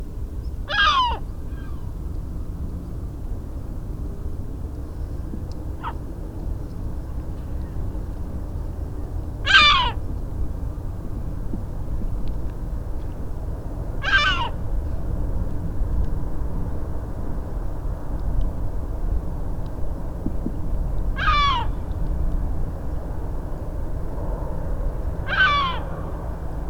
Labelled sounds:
Yellow-legged Gull (Larus michahellis)
- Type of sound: call
- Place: Bouzigues, Hérault, Occitanie, France
- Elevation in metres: 0
- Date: 2016-12-18 08:00
- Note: Recorded with Tascam DR05 and amplified parabole Wildtronics, mono model - Normalized with Audacity - Bouzigues (34) le 18 décembre 2016 - 8h04